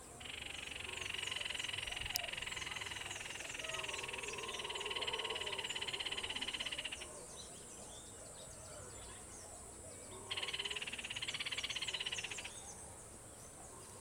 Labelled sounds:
Red-crowned Woodpecker (Melanerpes rubricapillus)
- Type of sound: call
- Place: Colosó, Sucre, Colombia
- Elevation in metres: 140
- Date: 2017-02-16 09:00
- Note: Original recording, from peridomestic habitat